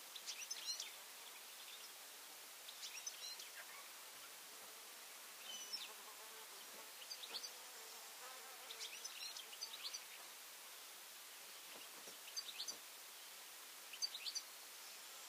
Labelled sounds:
European Goldfinch (Carduelis carduelis)